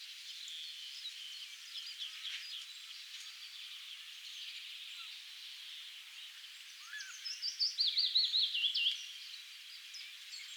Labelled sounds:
Willow Warbler (Phylloscopus trochilus)
- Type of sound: song